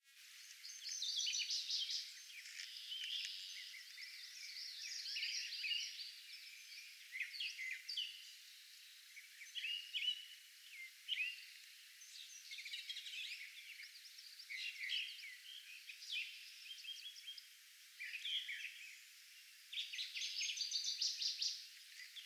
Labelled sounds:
Northern Waterthrush (Parkesia noveboracensis)
- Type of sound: song
- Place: Clemson University (near Clemson), Pickens County, South Carolina, United States
- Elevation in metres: 190
- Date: 2016-04-24 10:30
- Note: High pass filter used to remove background noise. Decibel gain added. Bird heard from riparian thicket bordering field and low quality wetland